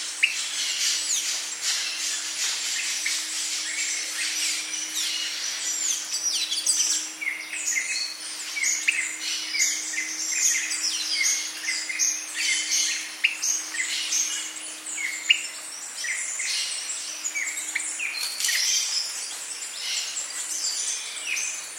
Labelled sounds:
Riverside Tyrant (Knipolegus orenocensis)